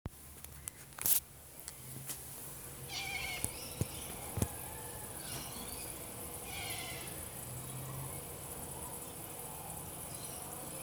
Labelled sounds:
Little Corella (Cacatua sanguinea)
- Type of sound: call
- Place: Bronte, Waverley Council, New South Wales, Australia
- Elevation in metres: 50
- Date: 2019-02-25 08:06
- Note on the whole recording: The call is wavering, I am guessing it's a flight call